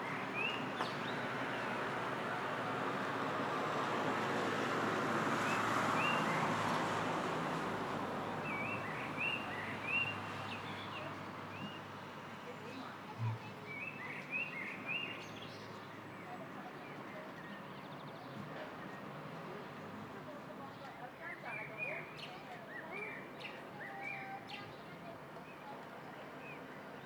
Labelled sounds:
Common Blackbird (Turdus merula)
- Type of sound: song